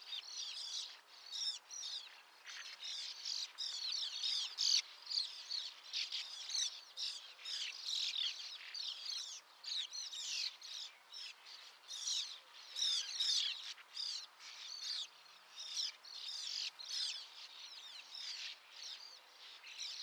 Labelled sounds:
Sand Martin (Riparia riparia)